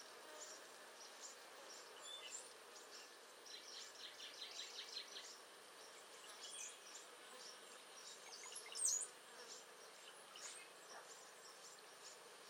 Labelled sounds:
Brown-headed Cowbird (Molothrus ater)